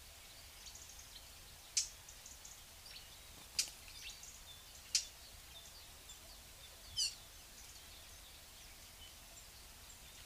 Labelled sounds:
Eurasian Blackcap (Sylvia atricapilla)
- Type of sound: call